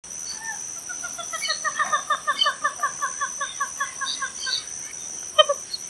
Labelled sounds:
Purple Gallinule (Porphyrio martinica)
- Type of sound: song
- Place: Santa Rita do Novo Destino, Goiás, Chácara Jayrson, Brazil
- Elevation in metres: 500
- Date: 2018-11-16 6:49